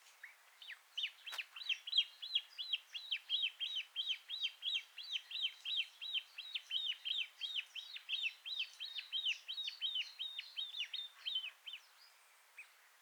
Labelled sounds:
Great Crested Grebe (Podiceps cristatus)
- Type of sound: begging call
- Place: Gmina Milicz, milicki, Województwo dolnośląskie, Poland
- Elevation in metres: 100
- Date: 2020-09-16 07:25
- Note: fish-pond, 3 young swimming, 1 ad